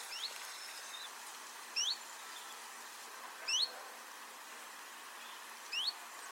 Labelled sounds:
Common Chiffchaff (Phylloscopus collybita)
- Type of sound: call
- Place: Briteiros (Santo Estêvão), Guimarães, Braga, Portugal
- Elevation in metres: 130
- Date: 2022-11-01 11:42